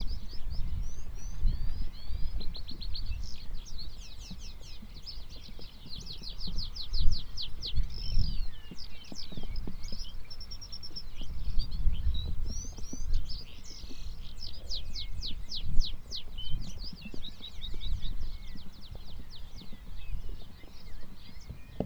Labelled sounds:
Atlantic Canary (Serinus canaria)
- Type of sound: song
- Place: Serra de Santiago, Praia da Vitória, Azores, Portugal
- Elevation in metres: 50
- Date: 2023-05-09 14:53